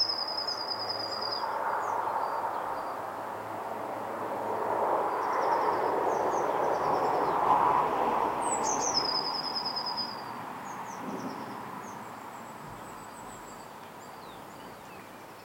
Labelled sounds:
Eurasian Blue Tit (Cyanistes caeruleus)